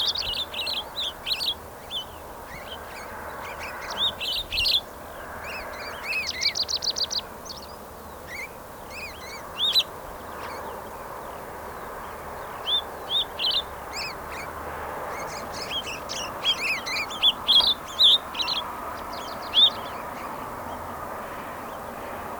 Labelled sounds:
Streaked Rosefinch (Carpodacus rubicilloides)
- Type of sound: call